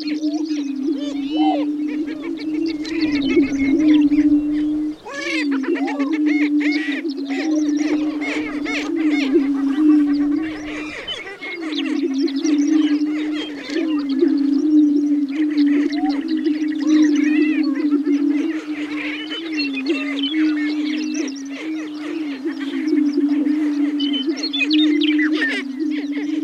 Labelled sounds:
Greater Prairie Chicken (Tympanuchus cupido)